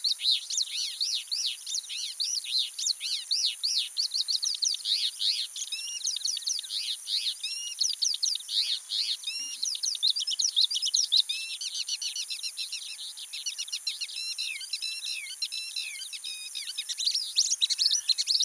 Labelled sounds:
Oriental Skylark (Alauda gulgula)
- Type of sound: song